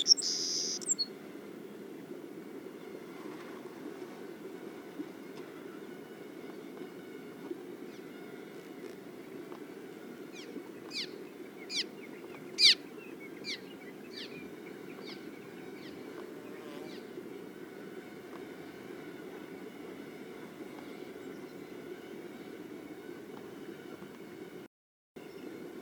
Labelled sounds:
Savannah Sparrow (Passerculus sandwichensis)
- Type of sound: song